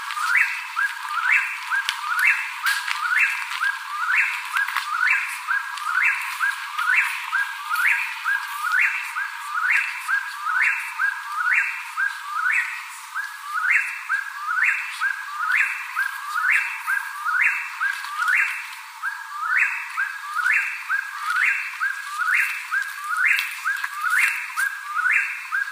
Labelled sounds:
Eastern Whip-poor-will (Antrostomus vociferus)
- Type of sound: song
- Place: N Tara Rd., United States
- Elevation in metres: 10
- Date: 2016-06-29 21:30
- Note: Very loud individual directly above me. Filtered and amplified